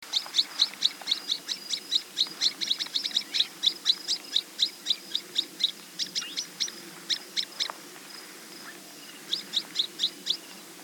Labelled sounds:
Levaillant's Cisticola (Cisticola tinniens)
- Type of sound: alarm call
- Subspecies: tinniens
- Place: Benfontijn Gamereserve, Lejweleputswa, Free State, South Africa
- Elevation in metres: 1200
- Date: 2013-01-17